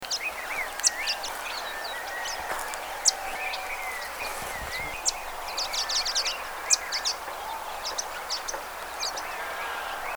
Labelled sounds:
Common Waxbill (Estrilda astrild)
- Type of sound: call
- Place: Malawi, Lilongwe airport dambo, Central Region
- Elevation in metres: 1220
- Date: 2015-12-04 06:12